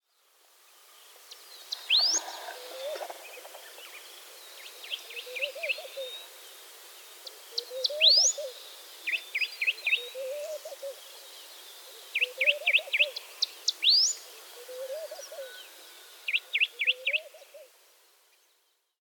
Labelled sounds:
Wailing Cisticola (Cisticola lais)
- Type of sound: call
- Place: City of Matlosana (near Klerksdorp), Southern DC, North West, South Africa
- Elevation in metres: 1400
- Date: 2021-02-17 06:00
- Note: Calling from rocky hillside